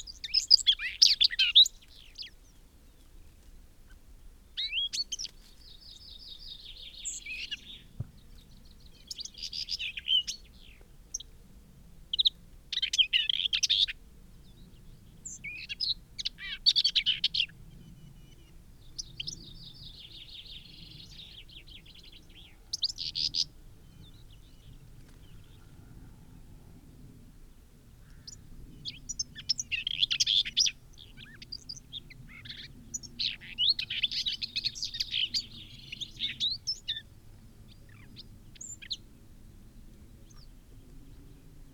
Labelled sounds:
Common Whitethroat (Curruca communis)
- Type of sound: song